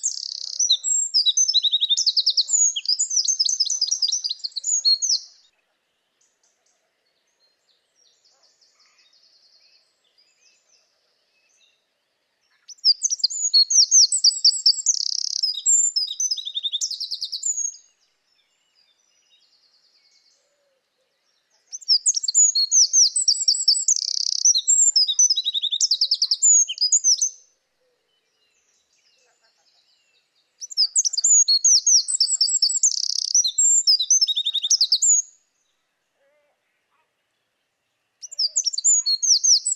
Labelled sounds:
Eurasian Wren (Troglodytes troglodytes)
- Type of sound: song